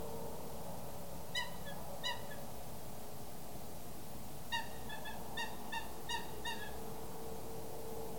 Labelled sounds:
Eurasian Coot (Fulica atra)
- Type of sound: flight call
- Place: Amersfoort, Graaf Janlaan, Utrecht, Netherlands
- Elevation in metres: 10
- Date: 2019-02-15 04:00